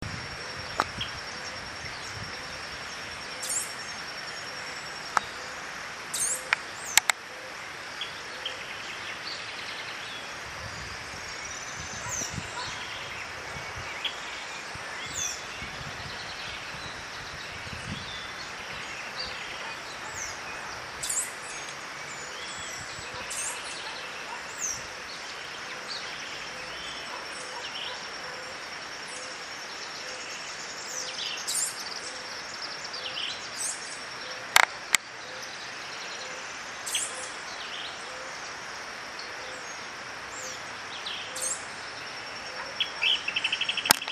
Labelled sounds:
Swallow Tanager (Tersina viridis)
- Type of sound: song
- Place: Praia Grande - Santa Catarina, Brazil
- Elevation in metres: 100
- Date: 2016-11-25 07:00